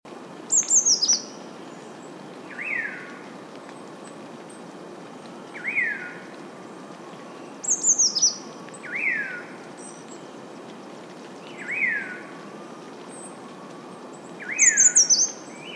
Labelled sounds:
Ashy-throated Warbler (Phylloscopus maculipennis)
- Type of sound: song
- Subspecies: maculipennis
- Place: Mishmi Hills nr Muyudia Pass, Arunachal Pradesh, India
- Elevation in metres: 2670
- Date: 2013-04-10 09:00